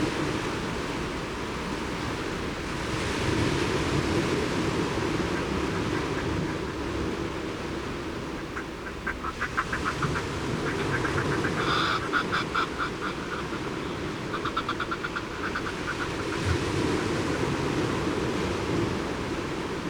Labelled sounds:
Northern Fulmar (Fulmarus glacialis)
- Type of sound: call